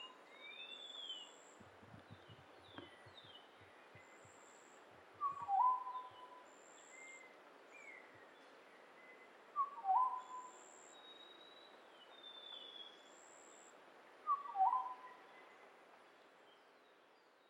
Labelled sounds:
Western Oriole (Oriolus brachyrynchus)
- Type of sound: song